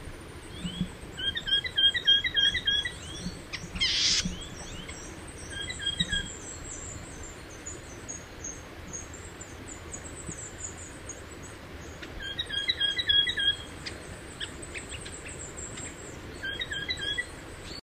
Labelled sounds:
Krüper's Nuthatch (Sitta krueperi)